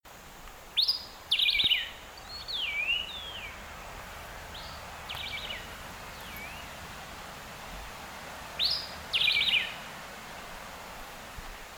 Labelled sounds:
Sombre Greenbul (Andropadus importunus)
- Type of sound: call
- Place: GoesaTrail, Stormsrivier Village, Eastern Cape, South Africa
- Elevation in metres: 220
- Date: 2018-04-19 12:30